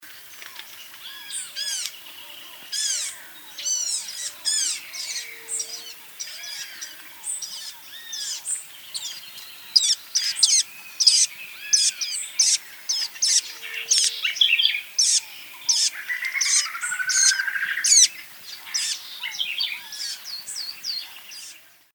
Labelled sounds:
Tropical Gnatcatcher (Polioptila plumbea)
- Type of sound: call
- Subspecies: atricapilla
- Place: Brazil Jeremoabo, Brazil
- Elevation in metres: 300
- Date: 2004-03-25 06:50